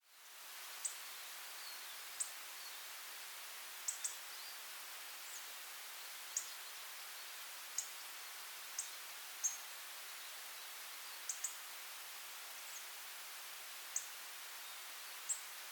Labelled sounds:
Hawfinch (Coccothraustes coccothraustes)
- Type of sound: call, flight call, song
- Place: Verrayes, Valle d'Aosta, Valle d'Aosta, Italy
- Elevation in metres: 1800
- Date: 2021-03-02 09:24